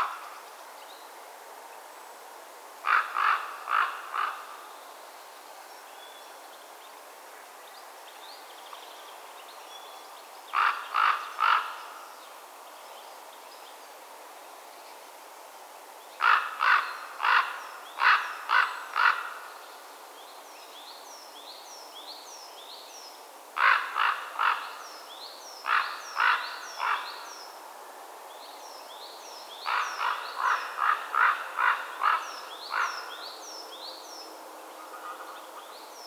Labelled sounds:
Northern Raven (Corvus corax)
- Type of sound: call